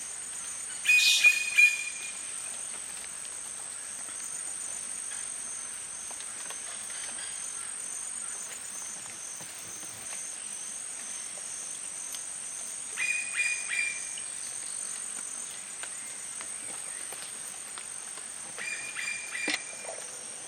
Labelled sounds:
Ochre-backed Woodpecker (Celeus ochraceus)
- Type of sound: song
- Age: adult
- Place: Porto Franco, Maranhão Ecopousada Brasil, Brazil
- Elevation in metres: 280
- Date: 2022-12-04 8:07
- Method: in the hand